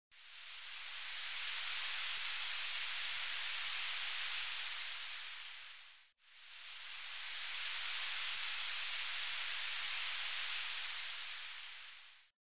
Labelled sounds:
White-tipped Sicklebill (Eutoxeres aquila)
- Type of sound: flight call
- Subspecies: heterurus
- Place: Santo Domingo: 'Tinalandia', Ecuador
- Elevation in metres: 800
- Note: Moore et al. 2013: Bird Sounds of Ecuador DVD 2 birds (in chase?). Looped once